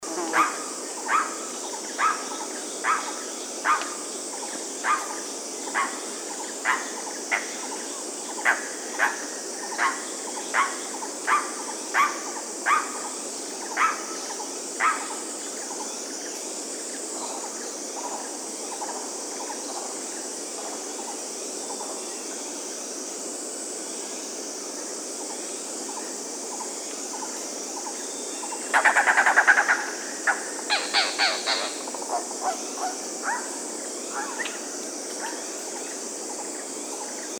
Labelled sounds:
Blue-bearded Bee-eater (Nyctyornis athertoni)
- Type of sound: call
- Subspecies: athertoni
- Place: Cát Tiên National Park, Tân Phú, Dong Nai, Vietnam
- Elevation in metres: 140
- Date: 2014-03-13 17:08